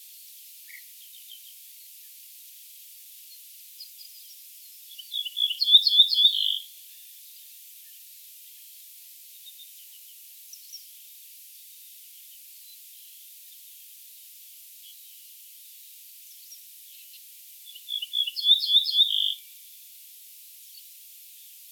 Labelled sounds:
Ortolan Bunting (Emberiza hortulana)
- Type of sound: song